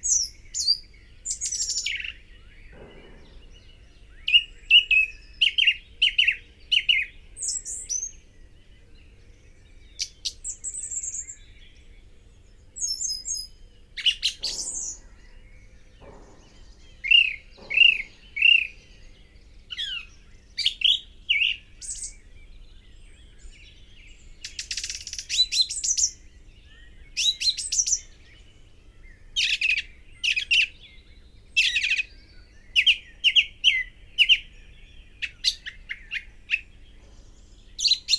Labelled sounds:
Song Thrush (Turdus philomelos)
- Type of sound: song